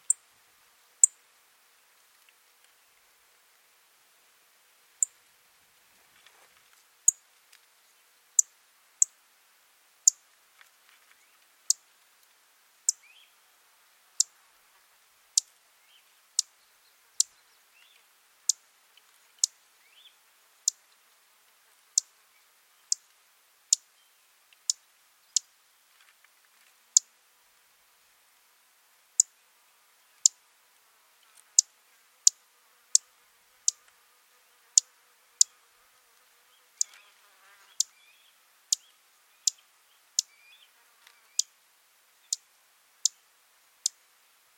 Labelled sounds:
LeConte's Sparrow (Ammospiza leconteii)
- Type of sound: call
- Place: Invermay No. 305 (near Invermay), Division No. 9, Saskatchewan, Canada
- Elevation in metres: 550
- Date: 2015-08-12 13:02
- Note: Recorded with Sennheiser ME66 /K6 and Olympus LS-14. Same individual as XC296017, XC296018, and XC296019. Modifications: HPF with 12dB roll-off. Current location not exact. Will update with exact GPS coordinate later